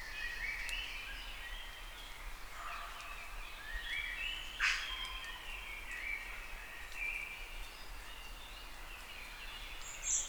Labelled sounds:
Eurasian Treecreeper (Certhia familiaris)